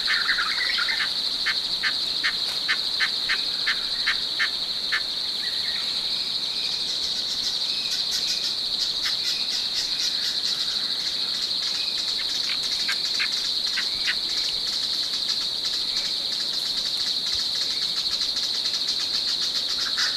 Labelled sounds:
Tanzanian Illadopsis (Illadopsis distans)